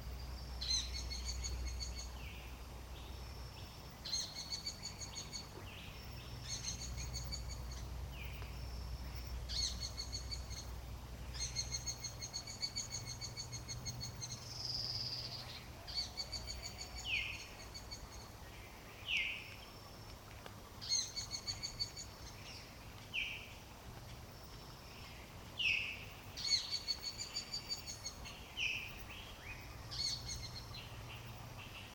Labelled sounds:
Heart-spotted Woodpecker (Hemicircus canente)